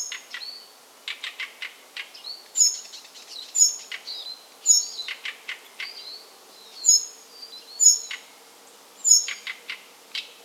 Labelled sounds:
White-throated Rock Thrush (Monticola gularis)
- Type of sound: alarm call